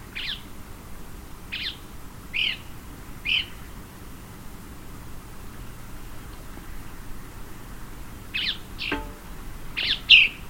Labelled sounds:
Marsh Warbler (Acrocephalus palustris)
- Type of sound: song